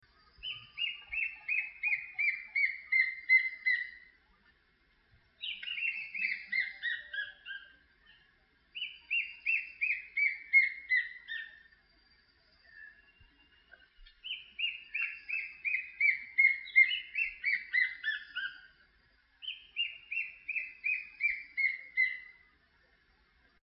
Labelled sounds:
White-flanked Antwren (Myrmotherula axillaris)
- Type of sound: alarm call, call
- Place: Finca El Porvenir, Puerto Losada, Colombia
- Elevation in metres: 360
- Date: 2017-06-25 09:00
- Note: Bosque tropical húmedo en arbustos a mediana altura y sotobosque. Cerca a nido de Spizaetus ornatus